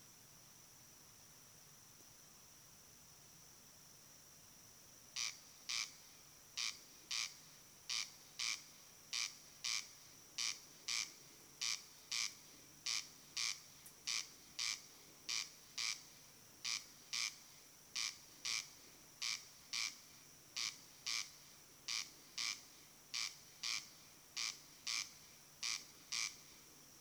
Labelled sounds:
Corn Crake (Crex crex)
- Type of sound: call